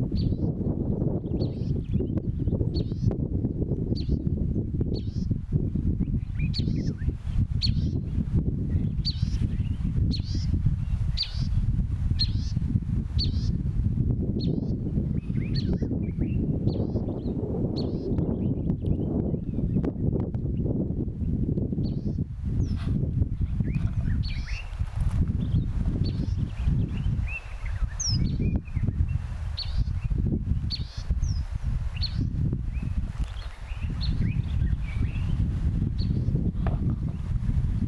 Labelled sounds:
Lazy Cisticola (Cisticola aberrans)
- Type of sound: call